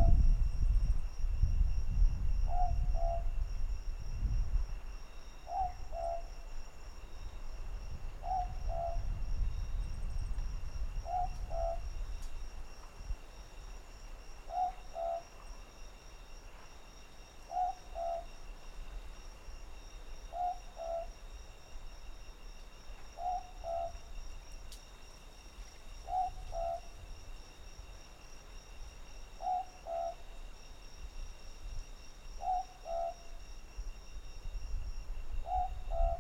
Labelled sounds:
Australian Boobook (Ninox boobook)